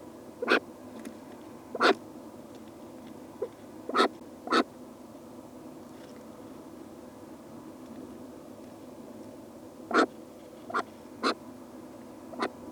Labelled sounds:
Snow Petrel (Pagodroma nivea)
- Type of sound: call